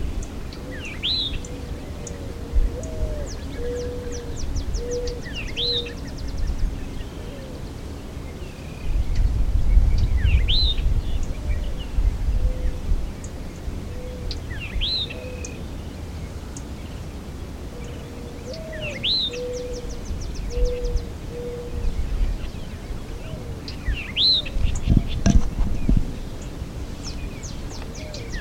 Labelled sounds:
White-eyed Vireo (Vireo griseus)
- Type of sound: song